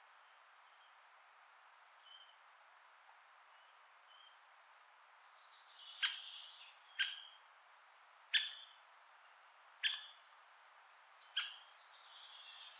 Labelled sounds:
White-backed Woodpecker (Dendrocopos leucotos)